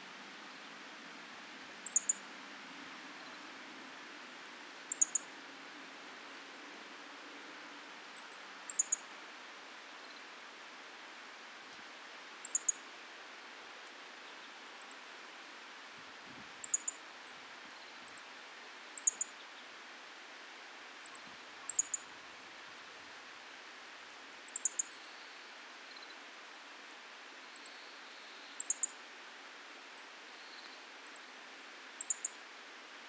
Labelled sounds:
Meadow Bunting (Emberiza cioides)
- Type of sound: call